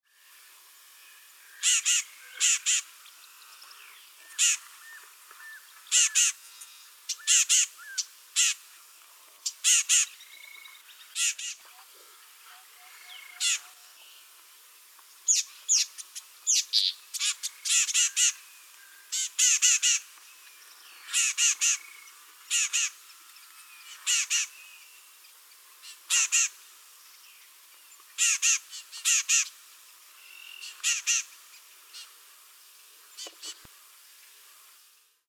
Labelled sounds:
Rattling Cisticola (Cisticola chiniana)
- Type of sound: call
- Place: Tarangire National Park, Manyara, Tanzania
- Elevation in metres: 1200
- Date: 2011-11-12 07:15